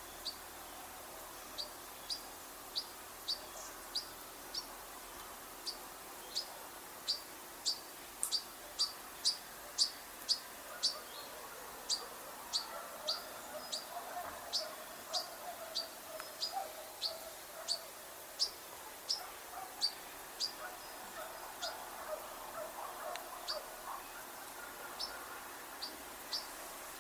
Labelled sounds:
European Pied Flycatcher (Ficedula hypoleuca)
- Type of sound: call